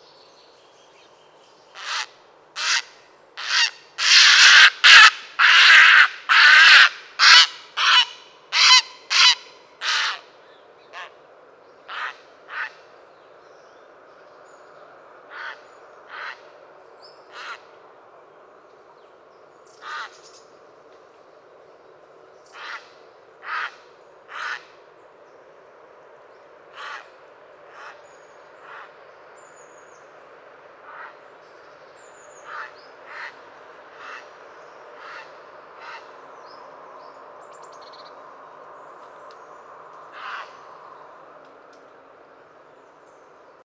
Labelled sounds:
Grey Heron (Ardea cinerea)